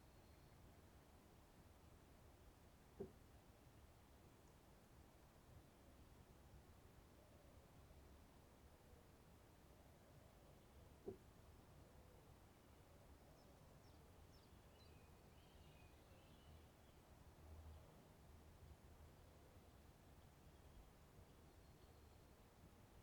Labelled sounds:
Common Chiffchaff (Phylloscopus collybita)
- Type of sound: call, song
- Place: Bobingen / Schwettinger -in Bayern, Germany
- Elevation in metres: 516
- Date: 2022-07-17